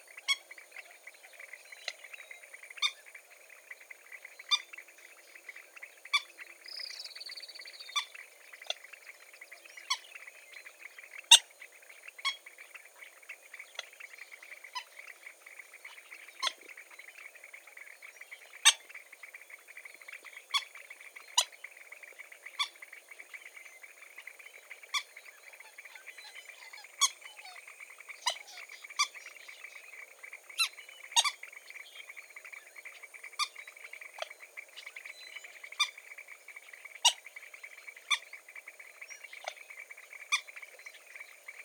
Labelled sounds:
Common Gallinule (Gallinula galeata)